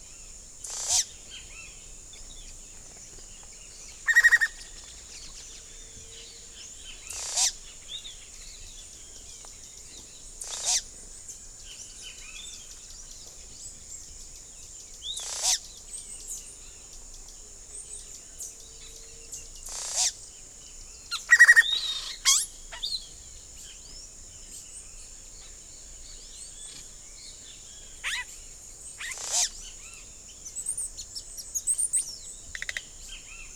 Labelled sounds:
Yellow-rumped Cacique (Cacicus cela)